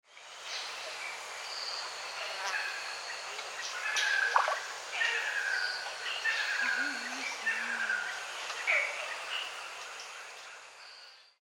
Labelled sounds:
New Guinea Scrubfowl (Megapodius decollatus)
- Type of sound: call
- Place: Iniok, East Sepik Province, Papua New Guinea
- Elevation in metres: 45
- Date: 2010-06-15 18:10